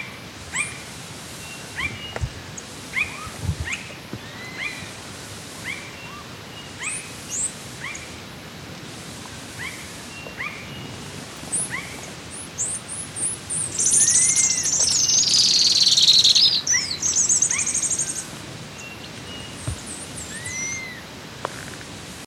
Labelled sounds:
Yellow-breasted Brushfinch (Atlapetes latinuchus)